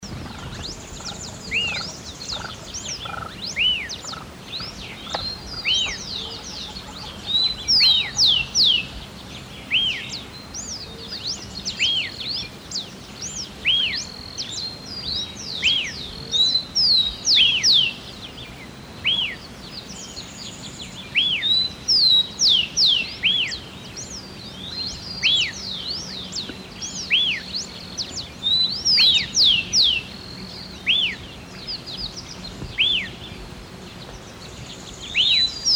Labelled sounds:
Chilean Elaenia (Elaenia chilensis)
- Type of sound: call
- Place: Chuquisaca: Cerro Palmarcito, Bolivia
- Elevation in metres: 2450
- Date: 1995-03-17 06:30